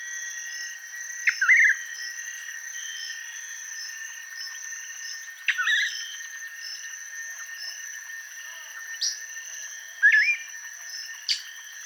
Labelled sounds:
Blue Mockingbird (Melanotis caerulescens)
- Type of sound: call